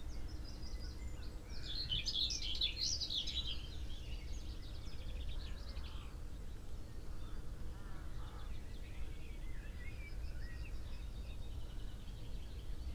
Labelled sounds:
Common Whitethroat (Curruca communis)
- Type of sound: song